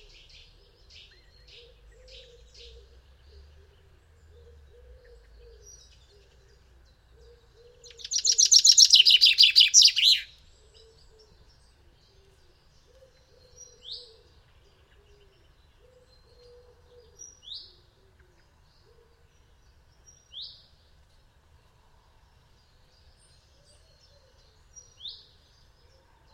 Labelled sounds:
Common Chaffinch (Fringilla coelebs)
- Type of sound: song